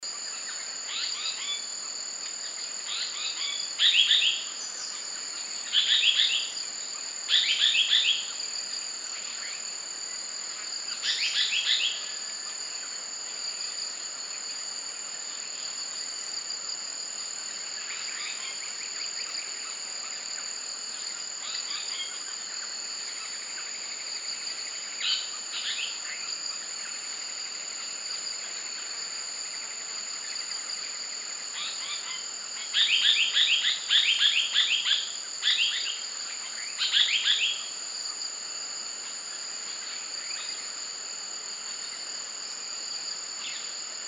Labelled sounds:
Blyth's Paradise Flycatcher (Terpsiphone affinis)
- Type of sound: call, song
- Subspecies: procera
- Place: Simeulue Timur, Kabupaten Simeulue, Aceh, Indonesia
- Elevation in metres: 20
- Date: 2019-09-02 07:27
- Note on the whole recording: A male and 1-2 female plumaged birds in the area